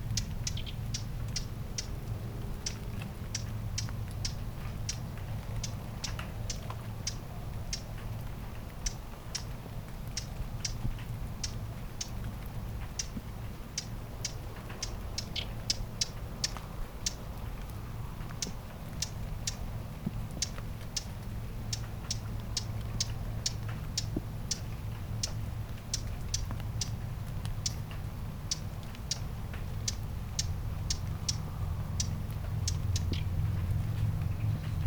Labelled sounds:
Lesser Whitethroat (Curruca curruca)
- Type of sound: call